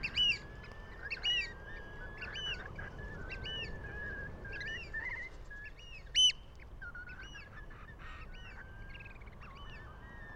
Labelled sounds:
Eurasian Whimbrel (Numenius phaeopus)
- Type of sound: call